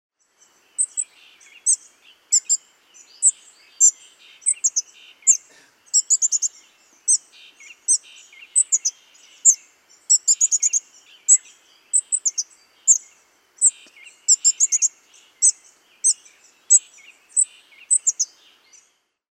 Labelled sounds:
African Dusky Flycatcher (Muscicapa adusta)
- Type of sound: song
- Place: Magamba forest reserve, Tanga, Tanzania
- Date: 2019-11-02 05:20